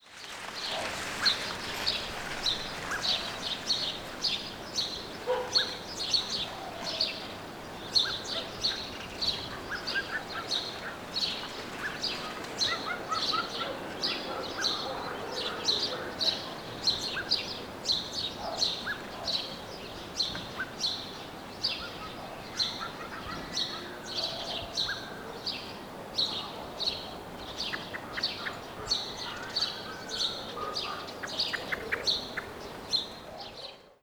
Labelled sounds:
Common Blackbird (Turdus merula)
- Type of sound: call
- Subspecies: azorensis
- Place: Povoação, São Miguel, Açores, Portugal
- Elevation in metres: 190
- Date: 2015-07-02 20:30